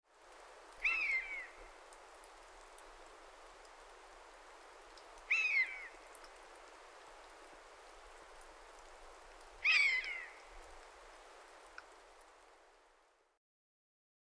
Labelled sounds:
Eurasian Jay (Garrulus glandarius)
- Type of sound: call, imitation
- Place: Gmina Lipowiec Kościelny, mławski, mazowieckie, Poland
- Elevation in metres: 170
- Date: 2017-02-25 08:30
- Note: Most probably it's the same bird XC356947